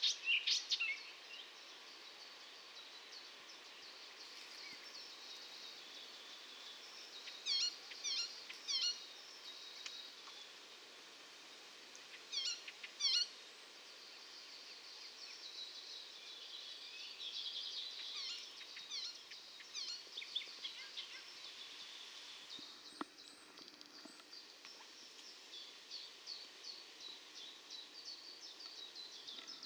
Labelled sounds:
Icterine Warbler (Hippolais icterina)
- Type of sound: song